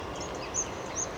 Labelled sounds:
Water Pipit (Anthus spinoletta)
- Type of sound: flight call
- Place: Gif-sur-Yvette, Essonne, Île-de-France, France
- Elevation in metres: 70
- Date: 2019-11-23 18:00